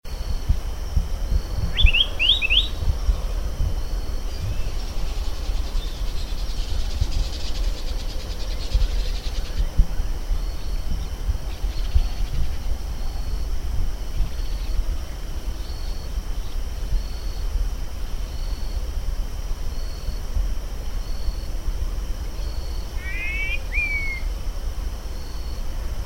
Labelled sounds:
Helmeted Manakin (Antilophia galeata)
- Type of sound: call, song
- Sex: male
- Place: Cafelândia, São Paulo, Brazil
- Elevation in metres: 480
- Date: 2011-06-25 17:00